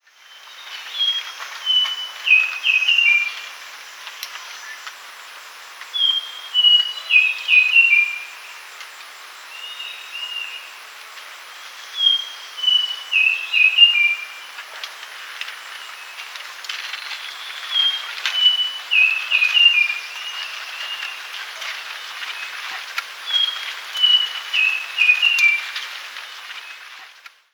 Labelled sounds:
Pale Blue Flycatcher (Cyornis unicolor)
- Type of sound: song
- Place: Doi Lang West Slope, Doi Pha Hom Pok National Park, Fang, Chiang Mai, Thailand
- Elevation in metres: 1600
- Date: 2023-04-12 11:16